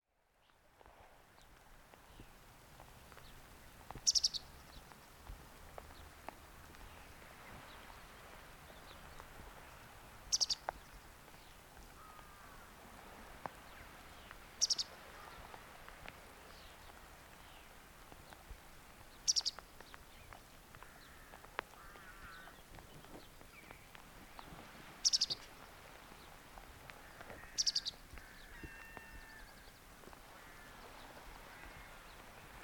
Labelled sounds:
White Wagtail (Motacilla alba)
- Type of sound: call, flight call
- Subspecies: yarrellii
- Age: adult, juvenile
- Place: Rosapenna, Ireland
- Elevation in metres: 10
- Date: 2021-07-06 06:30
- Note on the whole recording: Juvenile on fence, calling erratically. Adult flying in, then more calling; adult later returning to grass lawn to feed. In light rain, with waves in background. Short section excised out to remove background noise. Also Linnet flight calls and corvids (Rook and Jackdaw) in far background